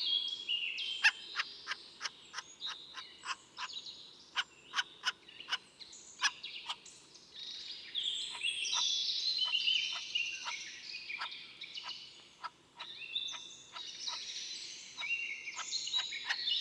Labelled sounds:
European Green Woodpecker (Picus viridis)
- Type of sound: begging call